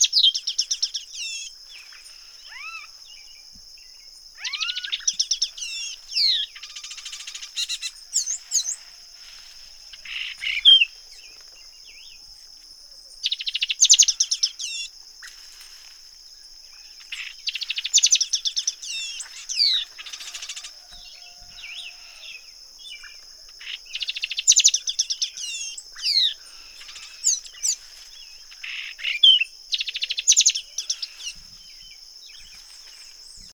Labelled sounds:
Black-and-white Seedeater (Sporophila luctuosa)
- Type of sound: song